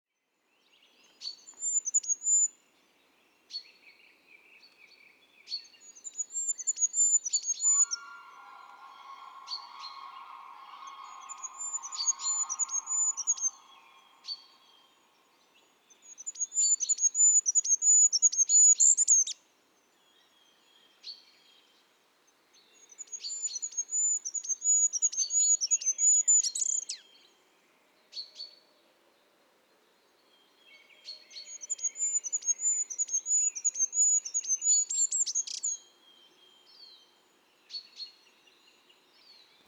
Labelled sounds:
Goldcrest (Regulus regulus)
- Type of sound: song
- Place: Fallahagen, Fröstorp, Tibro Västergötland, Sweden
- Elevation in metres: 170
- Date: 2015-04-24 05:28